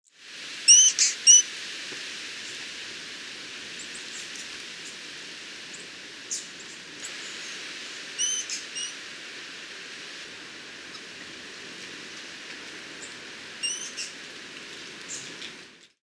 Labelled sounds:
Snowy-bellied Hummingbird (Saucerottia edward)
- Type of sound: song
- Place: Cerro Azul area, Panama
- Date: 2015-02-23 9:00